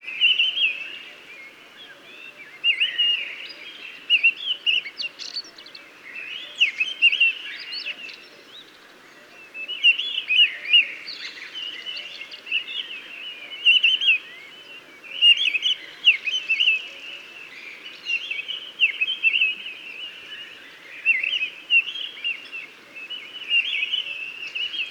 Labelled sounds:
Mistle Thrush (Turdus viscivorus)
- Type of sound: alarm call, song
- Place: PN de Monfrague, Extremadura, Spain
- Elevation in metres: 280
- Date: 2013-04-04 07:32